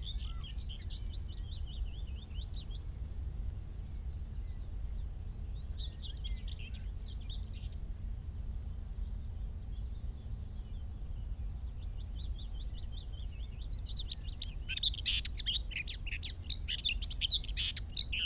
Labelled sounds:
Common Whitethroat (Curruca communis)